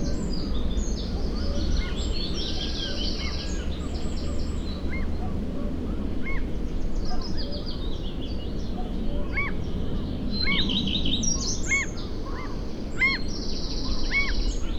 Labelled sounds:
Common Redstart (Phoenicurus phoenicurus)
- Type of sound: song